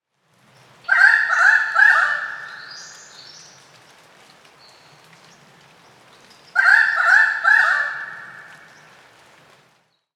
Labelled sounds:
Pied Currawong (Strepera graculina)
- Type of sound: song
- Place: Werrikimbe National Park, Australia
- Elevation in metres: 1100
- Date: 2016-07-18 07:00